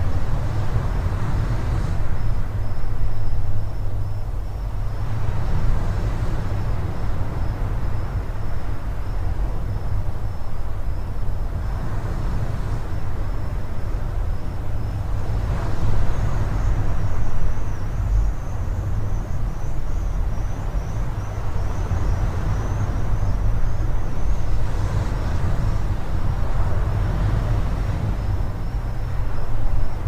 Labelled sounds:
White-rumped Swift (Apus caffer)